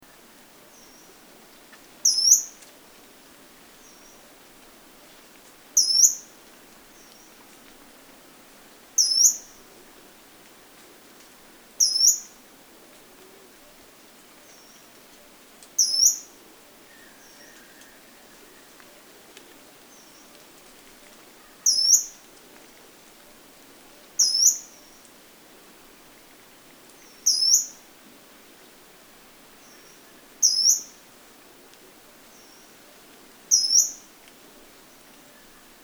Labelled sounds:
Ochre-lored Flatbill (Tolmomyias flaviventris)
- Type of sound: canto
- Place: Sítio Sapupara, Maranguape-CE, Ceará, Brazil
- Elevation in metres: 100
- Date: 2016-06-03 10:00
- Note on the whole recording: remarks:Glaucidium brasilianum (playback); habitat:Mata Estacional Seca; recorder:Sony PCM-M10; microphone:Sennheiser ME-066; volume setting:5.; weather:Nublado